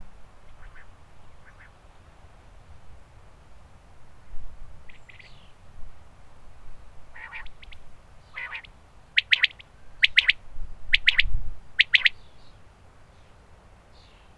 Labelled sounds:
Common Quail (Coturnix coturnix)
- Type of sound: song
- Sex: male
- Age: adult
- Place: Serra de Santiago, Praia da Vitória, Azores, Portugal
- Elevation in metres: 60
- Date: 2023-07-16 18:28